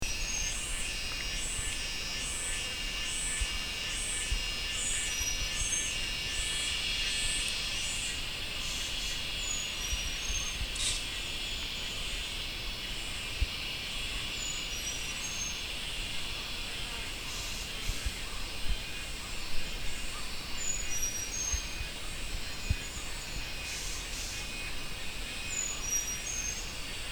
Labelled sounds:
Small Niltava (Niltava macgrigoriae)
- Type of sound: song
- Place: Ba Vi National Park, Vietnam
- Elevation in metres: 900
- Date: 2010-06-15